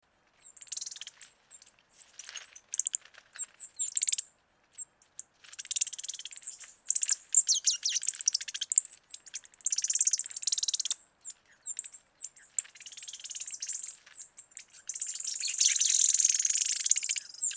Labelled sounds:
Orange-browed Hemispingus (Kleinothraupis calophrys)
- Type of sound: call
- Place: Chuspipata, La Paz, Bolivia
- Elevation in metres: 3000
- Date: 2013-08-26 12:10
- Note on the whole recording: calls from the same group as in XC146991, in response to playback